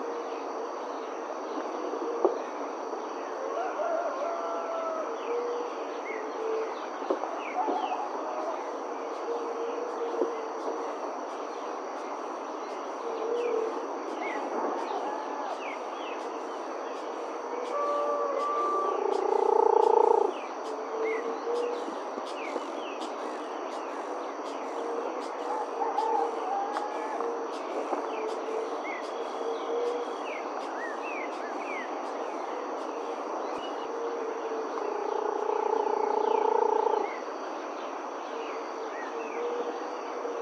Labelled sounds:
West Peruvian Screech Owl (Megascops roboratus)
- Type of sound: song